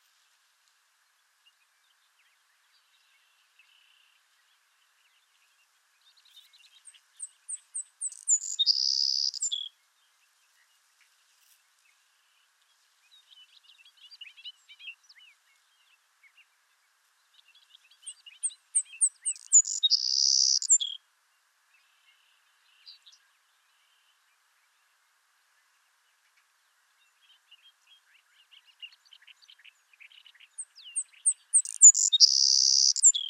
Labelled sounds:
Savannah Sparrow (Passerculus sandwichensis)
- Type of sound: song